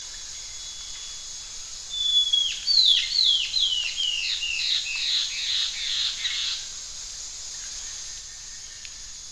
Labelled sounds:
Bare-eyed Antbird (Rhegmatorhina gymnops)
- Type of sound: song
- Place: Rio Cristalino Jungle Lodge, Mato Grosso, Brazil
- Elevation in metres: 200
- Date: 2005-07-24 10:00
- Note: ID certainty 100%. (Archiv. tape 374 side B track 12 seq. B)